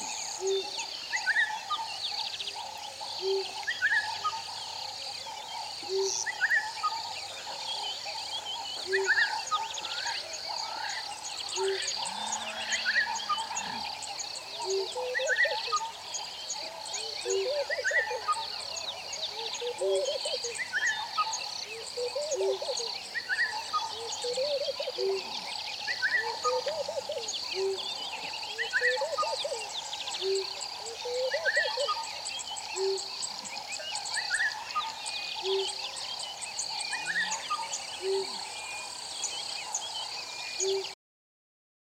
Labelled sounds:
Southern Boubou (Laniarius ferrugineus)
- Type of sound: duet